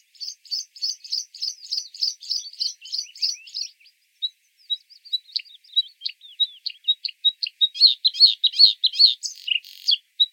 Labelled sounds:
Bluethroat (Luscinia svecica)
- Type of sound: song